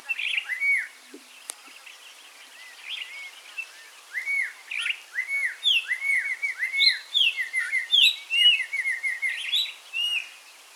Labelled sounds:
Collared Palm Thrush (Cichladusa arquata)
- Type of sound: song
- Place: Mida Creek, Watamu, Kilifi County, Kenya
- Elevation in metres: 0
- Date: 2023-04-07 08:25